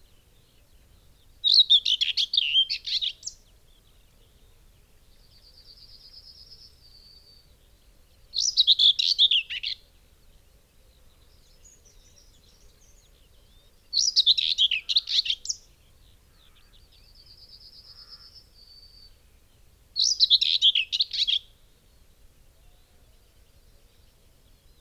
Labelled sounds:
Common Whitethroat (Curruca communis)